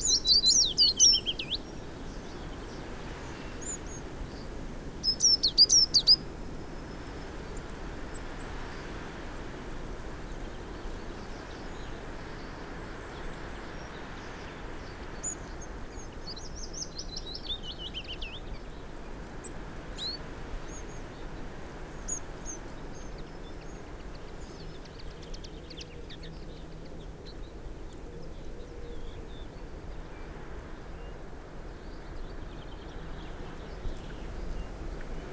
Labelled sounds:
Coal Tit (Periparus ater)